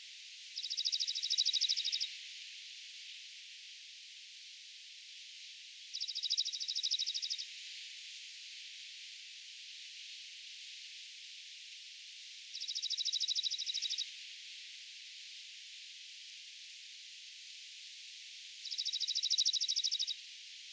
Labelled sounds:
Dark-eyed Junco (Junco hyemalis)
- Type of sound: song